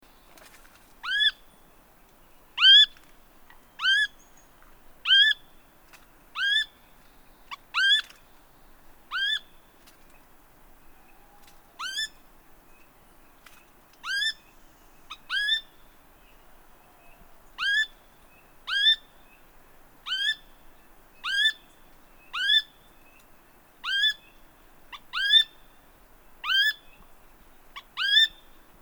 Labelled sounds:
Rufous Spinetail (Synallaxis unirufa)
- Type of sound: call
- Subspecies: ochrogaster
- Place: Apalla-Andamarca Road, Junin, Peru
- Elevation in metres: 2700
- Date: 2011-10-01 17:20
- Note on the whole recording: natural vocalization; calls from a bird foraging low in dense roadside growth